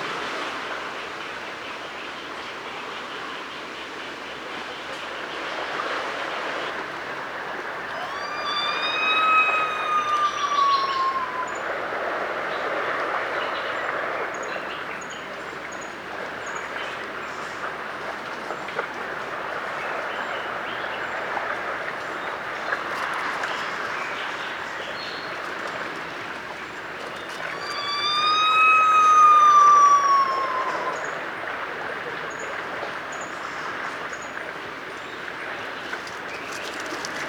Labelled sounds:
Philippine Megapode (Megapodius cumingii)
- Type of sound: song